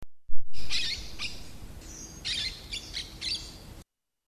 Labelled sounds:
Pileated Parrot (Pionopsitta pileata)
- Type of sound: call
- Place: Parque Estadual Mata dos Godoy, Londrina, Parana, Brazil
- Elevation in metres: 600
- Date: 2009-06-23 9:30